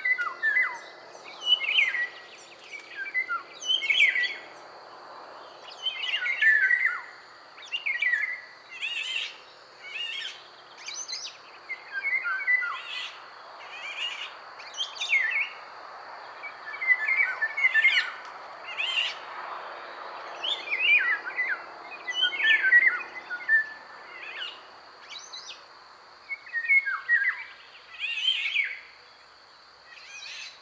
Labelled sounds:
Eurasian Golden Oriole (Oriolus oriolus)